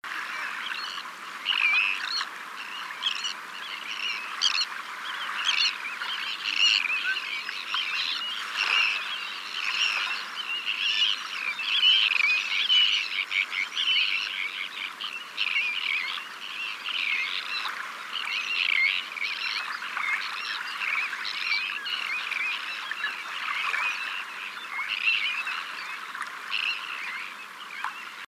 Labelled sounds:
Sandwich Tern (Thalasseus sandvicensis)
- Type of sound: flight call
- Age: adult
- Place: Nowy Dwór Gdański County, Pomeranian Voivodeship, Poland
- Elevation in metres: 0
- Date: 2013-09-05 15:06
- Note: Two adult bringing landing int to the colony after aerial display; can be heard nestlings: 0:05.000 ; 0:08.973 ; 0:19.674